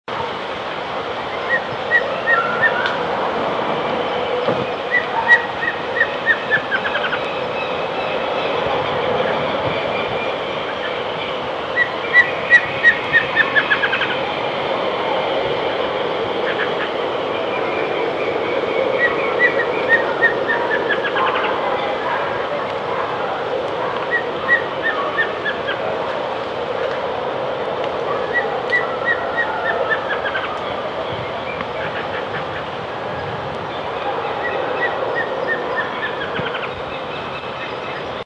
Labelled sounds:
Plain Antvireo (Dysithamnus mentalis)
- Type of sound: song
- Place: Vargem Grande - Teresópolis - RJ, Brazil
- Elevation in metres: 800
- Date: 2005-08-07 08:30